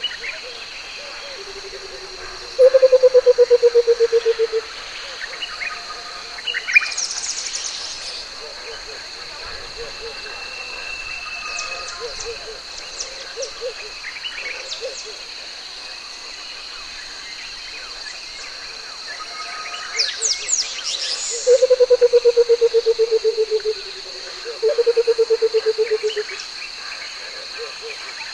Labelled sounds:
White-browed Coucal (Centropus superciliosus)
- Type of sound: song